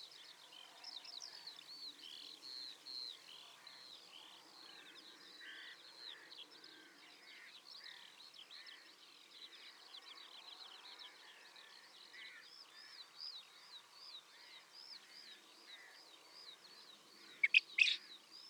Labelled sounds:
Japanese Quail (Coturnix japonica)
- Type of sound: song